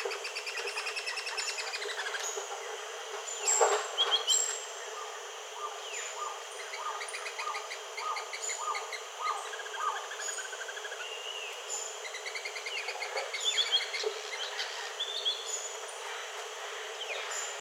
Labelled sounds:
Zimmer's Woodcreeper (Dendroplex kienerii)
- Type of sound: call